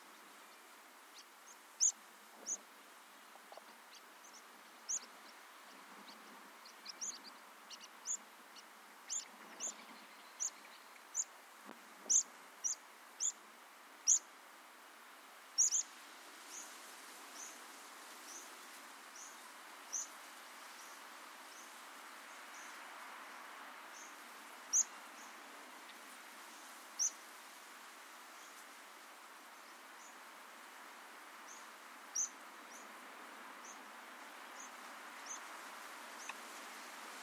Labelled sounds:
Water Pipit (Anthus spinoletta)
- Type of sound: flight call
- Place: De Cocksdorp, Texel, North Holland, Netherlands
- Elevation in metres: 0
- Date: 2013-11-07 12:00